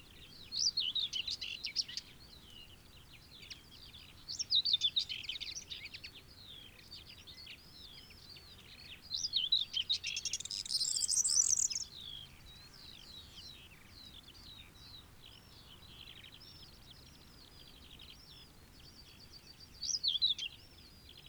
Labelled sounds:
Corn Bunting (Emberiza calandra)